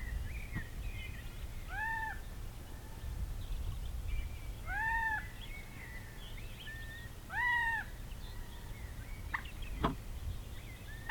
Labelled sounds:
Common Moorhen (Gallinula chloropus)
- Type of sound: call
- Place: Bor, Värnamo Municipality, Jönköpings län, Sweden
- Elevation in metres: 160
- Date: 2018-04-22 04:30
- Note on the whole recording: Two quite odd calls from a Moorhen. The recording is about 2min15 sec long, at 01:03 the cat-like call switches to a clicking call. The bird alters between these two calls